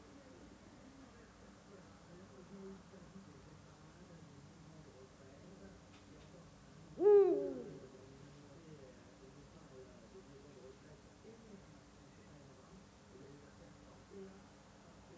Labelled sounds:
Eurasian Eagle-Owl (Bubo bubo)
- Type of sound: song